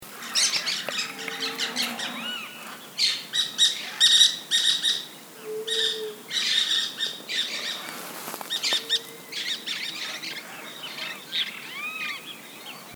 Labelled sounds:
Pfrimer's Parakeet (Pyrrhura pfrimeri)
- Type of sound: song
- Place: APA vale do Rio Manso, Divinópolis de Goiás, State of Goiás, Brazil
- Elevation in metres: 650
- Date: 2020-08-25 16:30